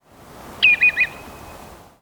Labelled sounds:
Common Redshank (Tringa totanus)
- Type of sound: flight call
- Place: Salinas da Ribeira do Almargem, Tavira, Faro, Portugal
- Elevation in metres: 0
- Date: 2021-01-12 17:28